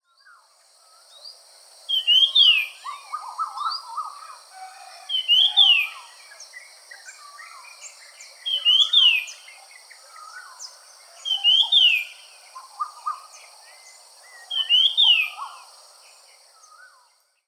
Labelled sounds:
Puff-throated Babbler (Pellorneum ruficeps)
- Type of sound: subsong
- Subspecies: acrum
- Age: adult
- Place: Timah Tasoh Dam, Perlis, Malaysia
- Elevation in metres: 30
- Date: 2024-02-12 08:00